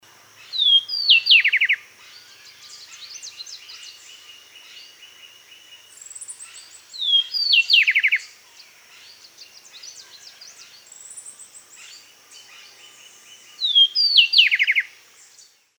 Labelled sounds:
Rufous-breasted Wren (Pheugopedius rutilus)
- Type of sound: Song
- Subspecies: laetus
- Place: Minca, Magdalena, Colombia
- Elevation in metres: 600
- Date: 2012-04-18 07:23
- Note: Beside road out of Minca towards Santa Marta. Disturbed secondary growth. Not seen. At first I thought it was Zonotrichia capensis!